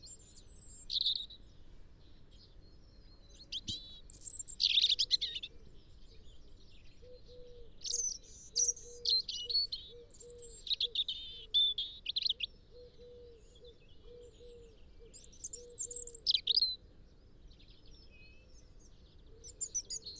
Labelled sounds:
European Robin (Erithacus rubecula)
- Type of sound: song
- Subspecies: melophilus
- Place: Ryedale District (near Helperthorpe), North Yorkshire, England, United Kingdom
- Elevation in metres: 80
- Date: 2018-03-20 05:40